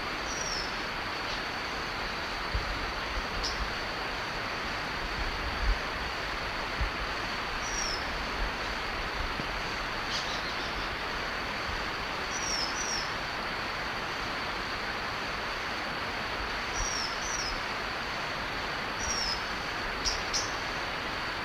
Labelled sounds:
Cinnamon-chested Flycatcher (Ficedula buruensis)
- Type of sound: call